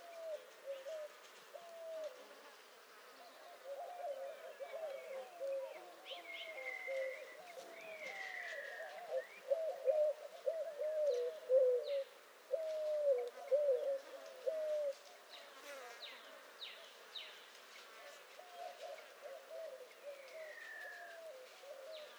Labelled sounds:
Montezuma Quail (Cyrtonyx montezumae)
- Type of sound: duet